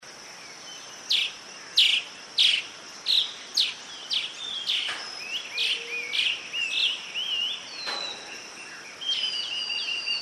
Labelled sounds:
Grey-breasted Martin (Progne chalybea)
- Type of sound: song
- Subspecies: chalybea
- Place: Carretera Limón - La Victoria, Macará, Loja, Ecuador
- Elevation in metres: 550
- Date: 2011-11-19 11:00